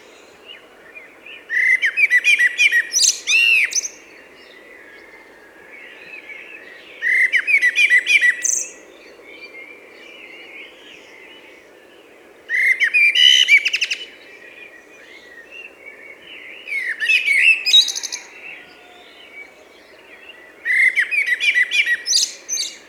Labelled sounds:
Common Blackbird (Turdus merula)
- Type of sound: song